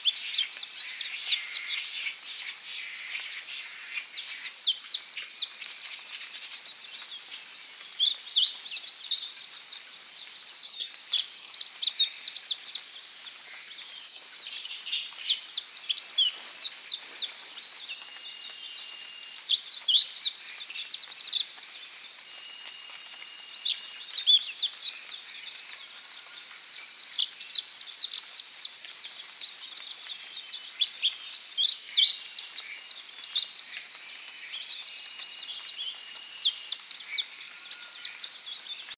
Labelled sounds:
Warbling White-eye (Zosterops japonicus)
- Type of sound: dawn song